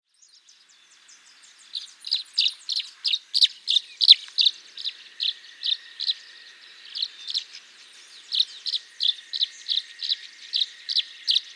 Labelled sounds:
Tree Swallow (Tachycineta bicolor)
- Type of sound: call
- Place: Richardson Nature Center, Hennepin, Minnesota, United States
- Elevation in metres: 280
- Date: 2013-05-19 06:14